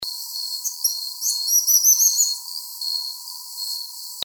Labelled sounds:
Crowned Slaty Flycatcher (Griseotyrannus aurantioatrocristatus)
- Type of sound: song
- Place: Sumampa, Santiago del Estero, Argentina
- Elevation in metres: 240
- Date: 2015-02-22 08:00